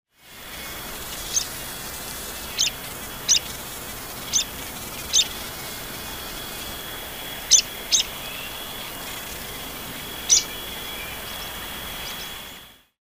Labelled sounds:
Sprague's Pipit (Anthus spragueii)
- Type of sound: flight call
- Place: Old Port Isabel Rd, Port Isabel, Cameron County, Texas, United States
- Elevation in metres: 0
- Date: 2017-12-13 09:35